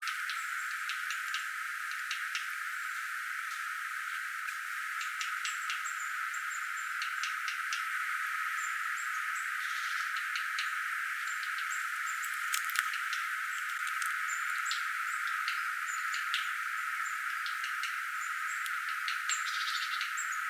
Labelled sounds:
Eurasian Nuthatch (Sitta europaea)
- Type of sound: splits wood nut (córylus avellána) on oak crust
- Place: Cheboksary, gorod Cheboksary, Республика Чувашская - Чувашия, Russian Federation
- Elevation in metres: 190
- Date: 2014-09-08 09:30